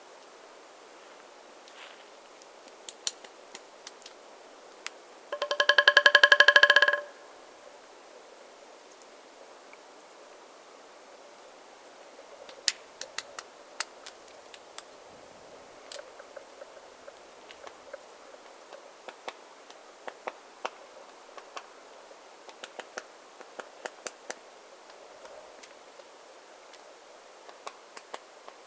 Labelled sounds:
American Three-toed Woodpecker (Picoides dorsalis)